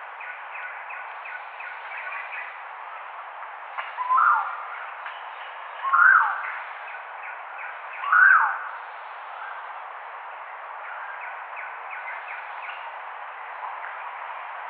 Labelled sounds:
Asian Koel (Eudynamys scolopaceus)
- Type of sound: call